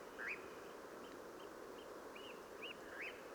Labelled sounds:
European Nightjar (Caprimulgus europaeus)
- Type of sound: call
- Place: De Koog, Texel, Noord-Holland, Netherlands
- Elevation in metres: 10
- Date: 2016-06-10 23:00